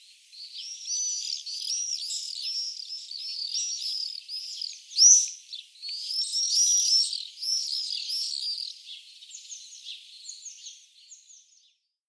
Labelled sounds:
Common Swift (Apus apus)
- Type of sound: flight call
- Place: Évisa, Corse-du-Sud, Corsica, France
- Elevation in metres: 850
- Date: 2015-05-09 09:00